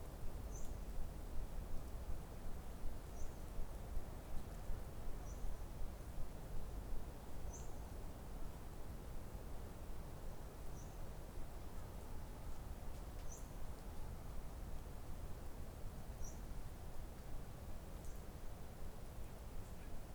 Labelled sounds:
Chatham Snipe (Coenocorypha pusilla)